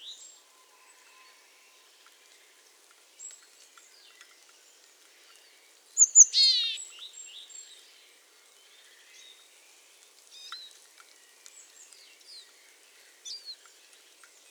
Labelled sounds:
Willow Tit (Poecile montanus)